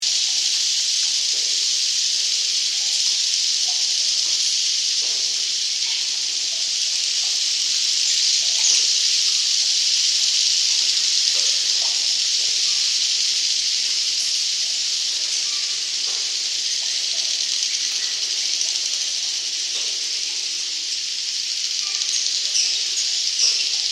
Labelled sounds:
Indian Swiftlet (Aerodramus unicolor)
- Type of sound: call
- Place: Munnar, Kerala, India
- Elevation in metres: 1500
- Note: calls of dozens or possibly hundreds of birds inside a roosting/nesting cave at night